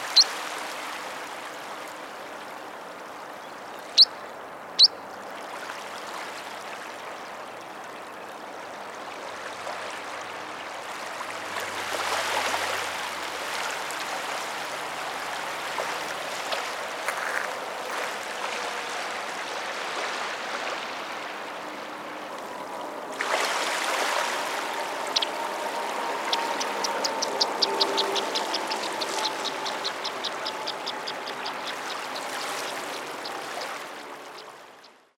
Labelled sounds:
Red-capped Plover (Charadrius ruficapillus)
- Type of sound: call